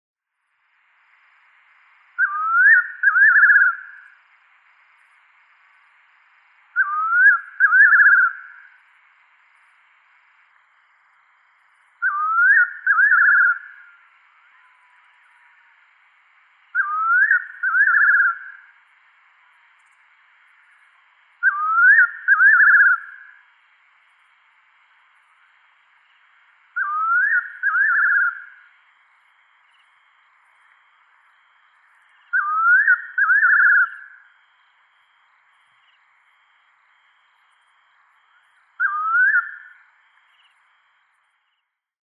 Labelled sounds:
Fiery-necked Nightjar (Caprimulgus pectoralis)
- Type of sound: song
- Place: Tamboti Bush Lodge, Dinokeng Game Reserve, Pretoria, South Africa
- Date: 2013-02-01 19:00